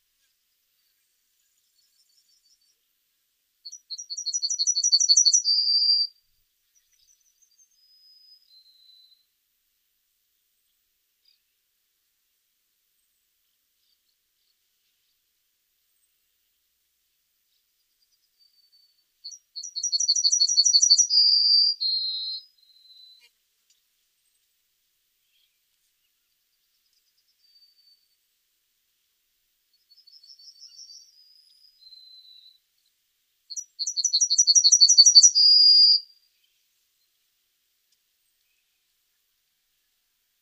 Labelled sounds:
Yellowhammer (Emberiza citrinella)
- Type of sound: song